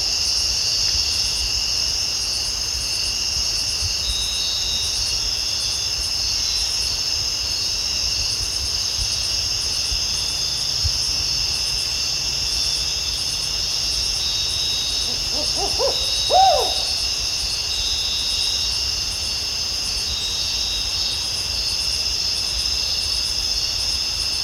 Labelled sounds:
Black-and-white Owl (Strix nigrolineata)